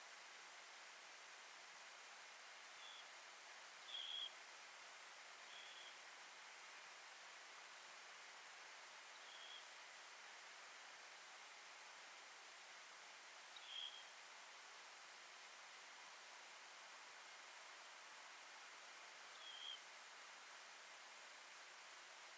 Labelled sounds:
Dunlin (Calidris alpina)
- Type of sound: nocturnal flight call
- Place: Coulaines, Sarthe, Pays de la Loire, France
- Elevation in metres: 50
- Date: 2023-03-09 02:00